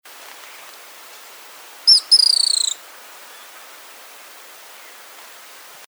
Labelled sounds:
Straneck's Tyrannulet (Serpophaga griseicapilla)
- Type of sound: call
- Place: Jardin Botanico Santa Cruz, Bolivia
- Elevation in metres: 400
- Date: 2007-06-29 10:30
- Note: Natural call from a bird about 1-2m up in low chiquitano deciduous brush